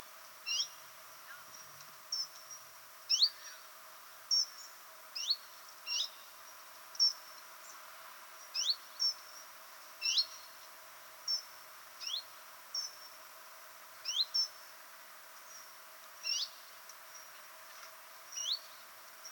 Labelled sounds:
Common Chiffchaff (Phylloscopus collybita)
- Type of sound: call
- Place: Île-de-Sein, Finistère, Bretagne, France
- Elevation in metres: 0
- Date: 2021-09-25 08:30